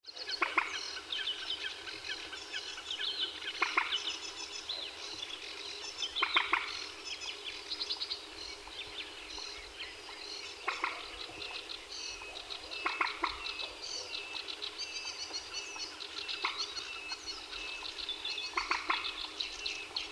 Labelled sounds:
Common Moorhen (Gallinula chloropus)
- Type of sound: call
- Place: Hornborgasjön, Västra Götalands län, Sweden
- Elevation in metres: 120